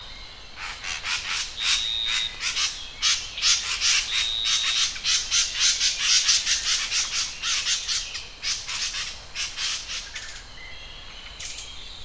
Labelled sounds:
Red-throated Ant Tanager (Habia fuscicauda)
- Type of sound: call
- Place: La Jungla, Los Tuxtlas, Vera Cruz, Mexico
- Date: 2003-04-06 06:45
- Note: ID certainty 100%. (Archiv. tape 161 side A track 25 seq. A)